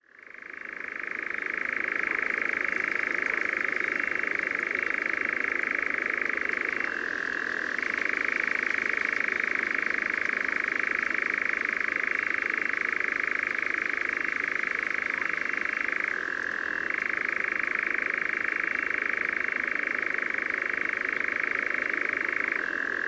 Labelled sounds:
European Nightjar (Caprimulgus europaeus)
- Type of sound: song
- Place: Heemskerk, Heemskerk, North Holland, Netherlands
- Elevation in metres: 10
- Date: 2020-06-23 23:00